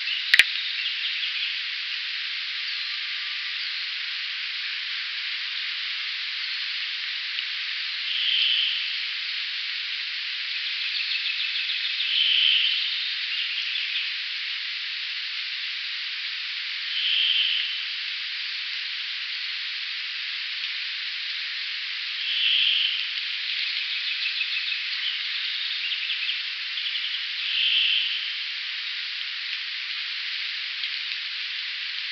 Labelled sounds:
Brambling (Fringilla montifringilla)
- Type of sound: call